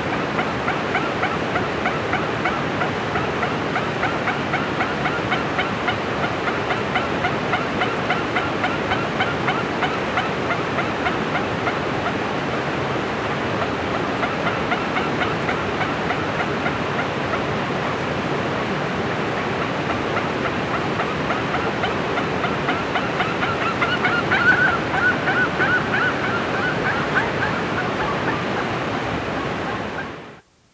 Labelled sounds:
Bearded Guan (Penelope barbata)